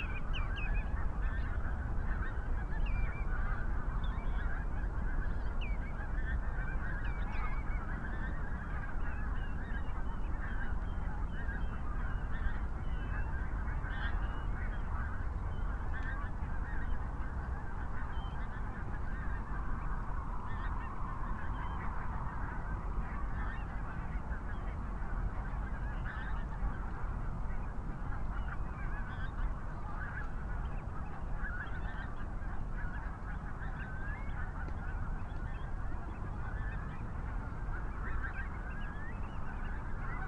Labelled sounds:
Pink-footed Goose (Anser brachyrhynchus)